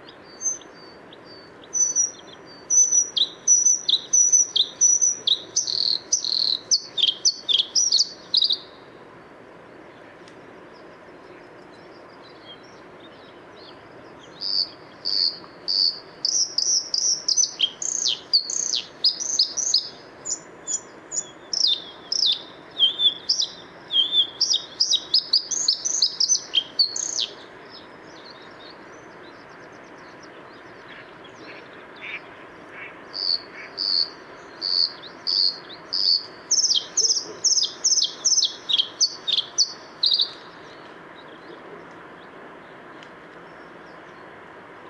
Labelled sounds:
Bluethroat (Luscinia svecica)
- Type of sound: song